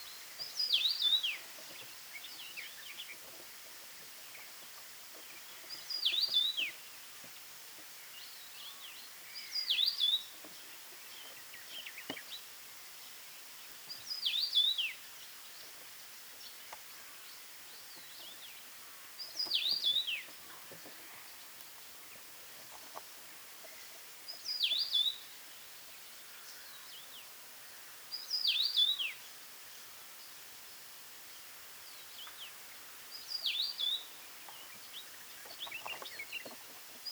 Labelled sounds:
Common Rosefinch (Carpodacus erythrinus)
- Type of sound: song
- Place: Tähtvere Parish, Tartu maakond, Estonia
- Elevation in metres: 30
- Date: 2020-07-05 05:00